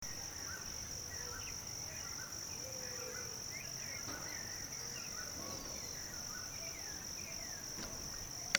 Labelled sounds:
Buffy-crowned Wood Partridge (Dendrortyx leucophrys)
- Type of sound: song
- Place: Aldea las Hojas, Area Protegida Trinacional [Trifinio] Montecristo, Ocotepeque, Honduras
- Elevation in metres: 2000
- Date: 2016-07-11 17:00